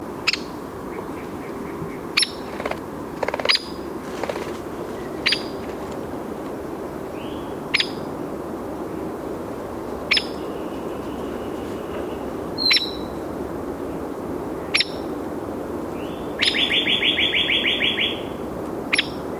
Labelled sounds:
Hairy Woodpecker (Leuconotopicus villosus)
- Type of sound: call
- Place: Orcas Park Riparian Area, Los Angeles, Los Angeles County, California, United States
- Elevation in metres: 320
- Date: 2014-06-12 08:29
- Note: Natural vocalizations in a thickly-vegetated riparian corridor with extensive willows. The woodpecker had been perched near the top of a dead tree when I started the recording but then it flew west and continued calling from a different tree. The sounds of its wings are also audible. At least two yellow-breasted chats were calling nearby. This site is less than 1 km from a major highway. Equipment: Olympus LS-10S with a Sennheiser ME62 microphone and a Telinga 22 inch dish. Modifications to the file: cropped